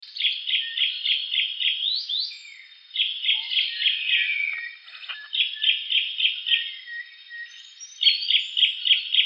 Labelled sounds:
Bar-throated Apalis (Apalis thoracica)
- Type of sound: call
- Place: Woodbush Forest Reserve, Mopani, Limpopo, South Africa
- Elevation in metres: 1400
- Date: 2019-01-05 05:43